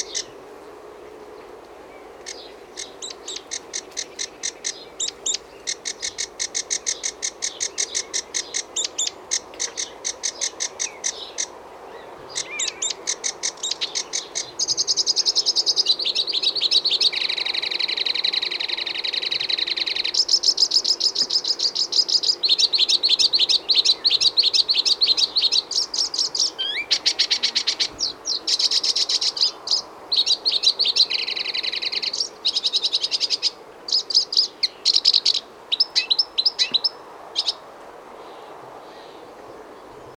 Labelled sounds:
Sedge Warbler (Acrocephalus schoenobaenus)
- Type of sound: song